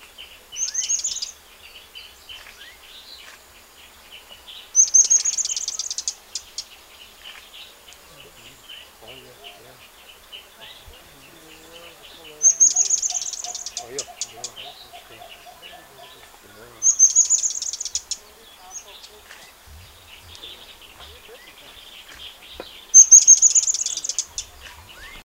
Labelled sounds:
Green Jery (Neomixis viridis)
- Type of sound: song